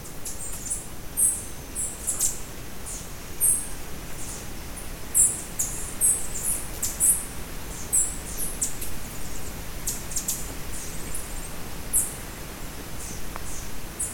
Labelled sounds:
Snowcap (Microchera albocoronata)
- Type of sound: call
- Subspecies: parvirostris
- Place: El Copal Reserve, Costa Rica
- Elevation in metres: 1000
- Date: 2020-03-12 10:30